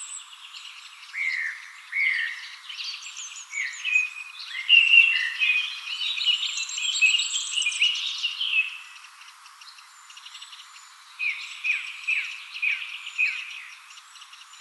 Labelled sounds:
Common Firecrest (Regulus ignicapilla)
- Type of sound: call